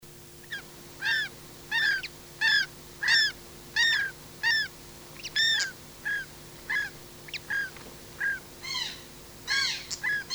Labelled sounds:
Andean Gull (Chroicocephalus serranus)
- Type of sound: call
- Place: Cusco: Laguna Pampamarca (Tungasuca), Peru
- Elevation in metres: 3700
- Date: 1983-12-15